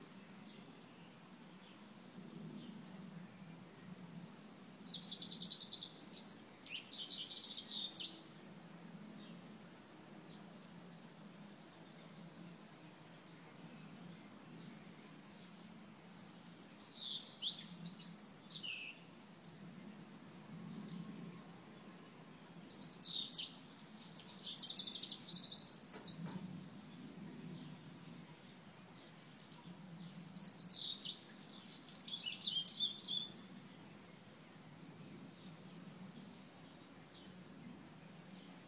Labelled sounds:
Common Redstart (Phoenicurus phoenicurus)
- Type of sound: aberrant, song
- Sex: male
- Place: Ziefen, Liestal, Basel-Landschaft, Switzerland
- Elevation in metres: 420
- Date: 2014-05-10 14:00